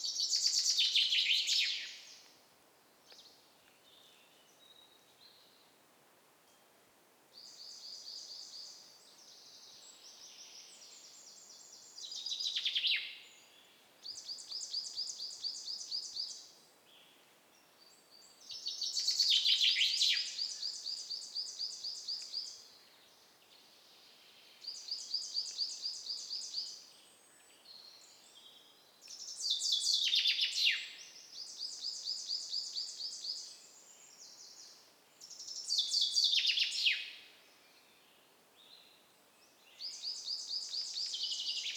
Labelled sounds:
Common Chaffinch (Fringilla coelebs)
- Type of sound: song